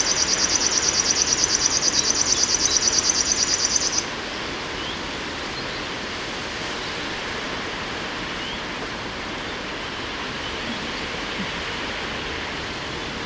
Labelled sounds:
River Warbler (Locustella fluviatilis)
- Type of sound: song